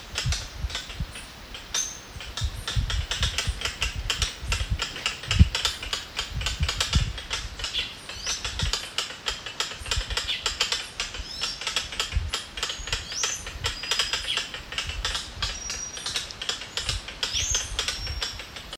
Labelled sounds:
Toucan Barbet (Semnornis ramphastinus)